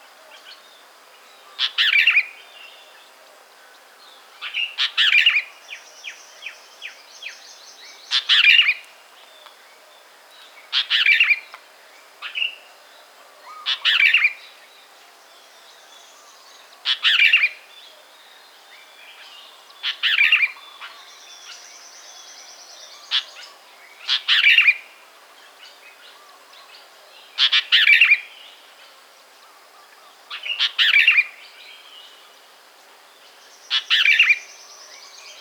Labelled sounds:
Sooty-headed Bulbul (Pycnonotus aurigaster)